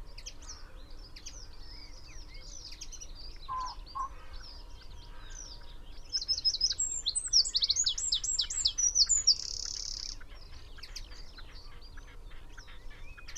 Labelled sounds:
Eurasian Wren (Troglodytes troglodytes)
- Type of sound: song